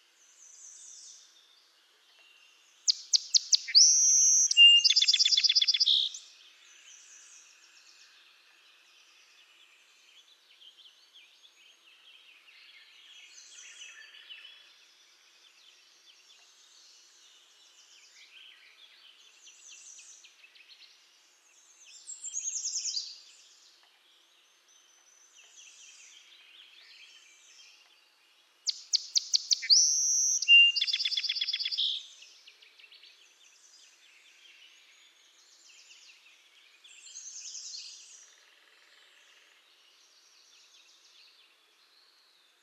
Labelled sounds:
Song Sparrow (Melospiza melodia)
- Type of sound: song